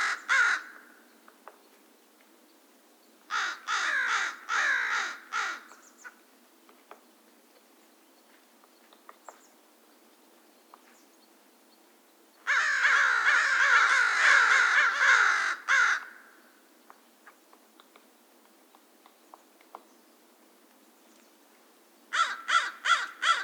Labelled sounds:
American Crow (Corvus brachyrhynchos)
- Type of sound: call